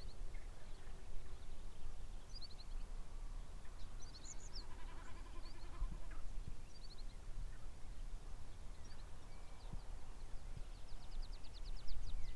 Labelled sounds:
Common Snipe (Gallinago gallinago)
- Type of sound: song